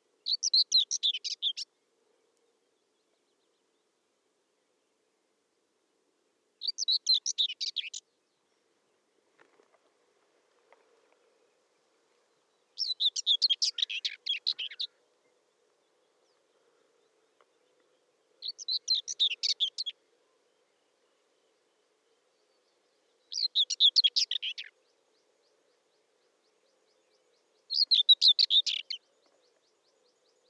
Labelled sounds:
Common Whitethroat (Curruca communis)